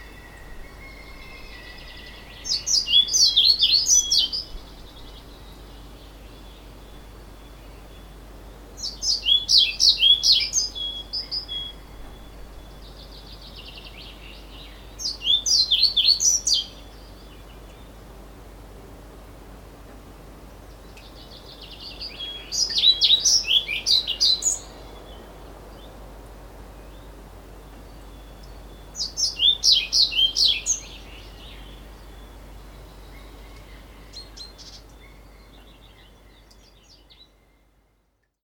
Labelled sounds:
European Pied Flycatcher (Ficedula hypoleuca)
- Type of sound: song